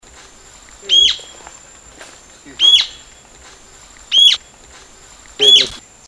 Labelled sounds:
Rufous-tailed Jacamar (Galbula ruficauda)
- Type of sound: call
- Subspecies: melanogenia
- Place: Carara National Park, Puntarenas Province, Costa Rica
- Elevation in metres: 20
- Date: 2014-01-19 09:30